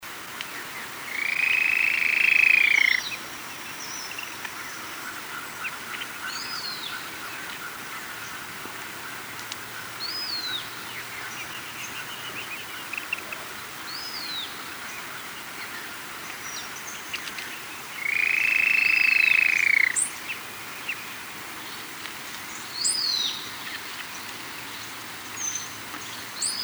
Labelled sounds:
Caatinga Antwren (Herpsilochmus sellowi)
- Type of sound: call, song
- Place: Palmeiras, Chapada Diamantina, Bahia., Brazil
- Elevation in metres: 750
- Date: 1999-05-04 08:14
- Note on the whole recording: Caatinga - pair singing